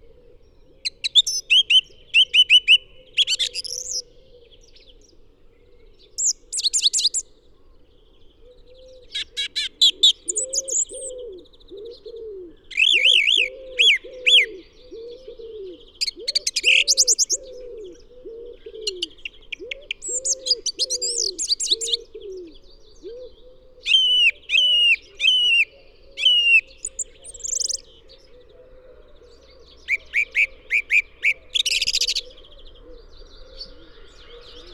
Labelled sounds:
Song Thrush (Turdus philomelos)
- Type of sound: song